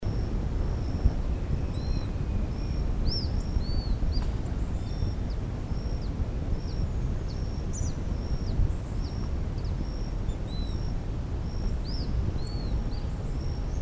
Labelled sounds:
Rufous-thighed Kite (Harpagus diodon)
- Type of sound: song
- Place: Praia do Felix, Ubatuba, Sao Paulo, Brazil
- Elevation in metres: 2
- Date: 2004-02-18 07:00